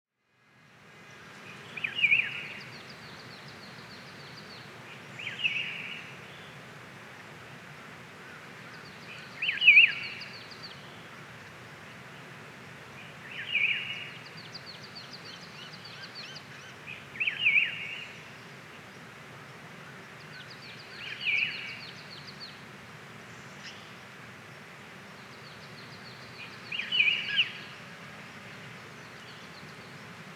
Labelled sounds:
Variegated Laughingthrush (Trochalopteron variegatum)
- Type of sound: song
- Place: Polangpati, Rasuwa, Bagmati Province, Nepal
- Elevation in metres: 3100
- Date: 2023-03-05 14:00